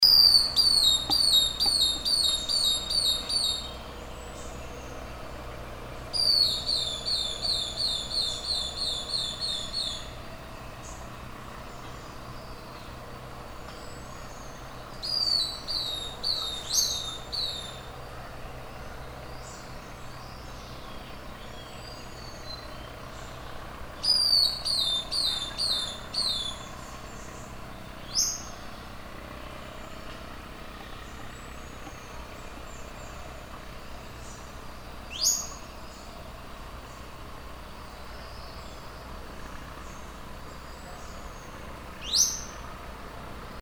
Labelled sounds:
Long-tailed Broadbill (Psarisomus dalhousiae)
- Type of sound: call, song
- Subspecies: psittacinus
- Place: Gunung Berembun, Cameron Highlands, Pahang, Malaysia
- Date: 2010-06-03 11:20